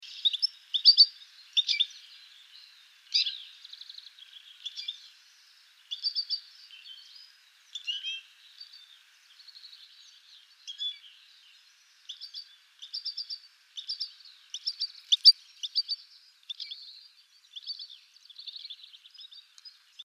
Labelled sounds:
Lawrence's Goldfinch (Spinus lawrencei)
- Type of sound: call, flight call
- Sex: male
- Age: adult
- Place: Mike's Sky Rancho, Sierra San Pedro Martir, Baja California, Mexico
- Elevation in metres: 1200
- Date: 2021-05-18 05:47
- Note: calls, including in flight at the end